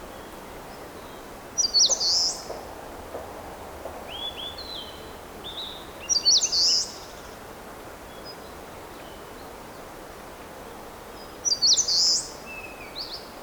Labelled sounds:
Eastern Crowned Warbler (Phylloscopus coronatus)
- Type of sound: call